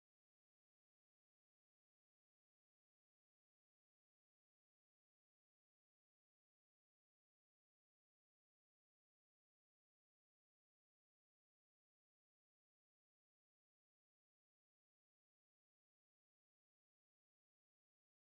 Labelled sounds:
Mourning Wheatear (Oenanthe lugens)
- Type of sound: song